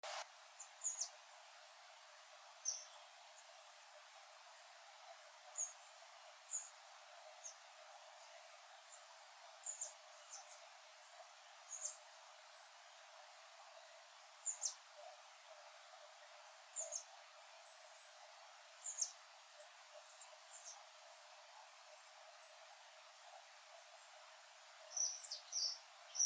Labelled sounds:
Marsh Tit (Poecile palustris)
- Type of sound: call
- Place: Siebentischwald, Augsburg, Bavarian Swabia, Bavaria, Germany
- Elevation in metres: 500
- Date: 2017-11-07 15:00